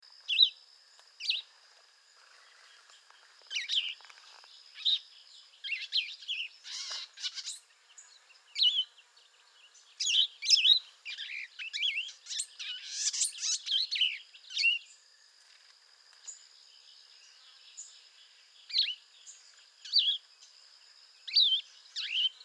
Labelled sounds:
Cassin's Vireo (Vireo cassinii)
- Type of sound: call, subsong
- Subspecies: cassinii
- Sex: male
- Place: Leslie Canyon National Wildlife Refuge, Cochise County, Arizona, United States
- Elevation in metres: 1400
- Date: 2022-08-30 06:49
- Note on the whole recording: I think this is subsong, but I can't age this migrant; two birds present, I think just one singing; from 10m up in ash trees; migrant; interval shortened at 6:22, now down in mesquites; interval shortened at 7:19, presumably the same bird; interval shortened at 0:52 by 14 seconds to remove partial annotation